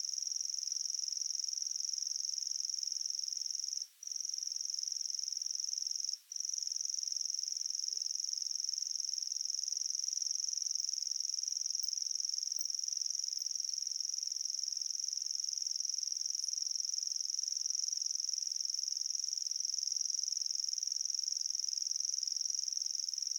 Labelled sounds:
Common Grasshopper Warbler (Locustella naevia)
- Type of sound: song